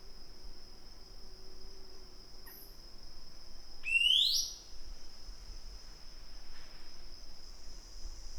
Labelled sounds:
Chestnut-capped Piha (Lipaugus weberi)
- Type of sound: song
- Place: RNA Arrierito Antioqueño, Anorí, Antioquia, Colombia
- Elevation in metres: 1800
- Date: 2011-01-29 16:00
- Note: a single sharp whistle - the only sound recorded in a 4-min segment